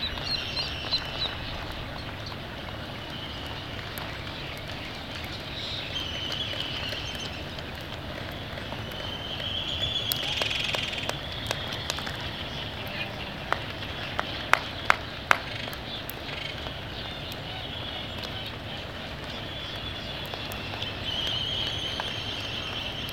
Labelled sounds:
Laysan Albatross (Phoebastria immutabilis)